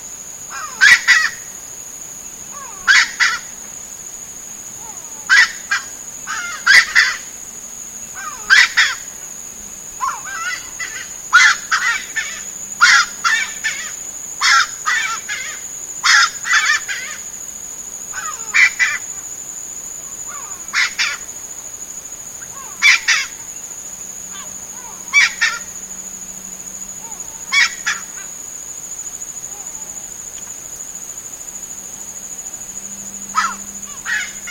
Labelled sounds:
Giant Wood Rail (Aramides ypecaha)
- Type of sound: song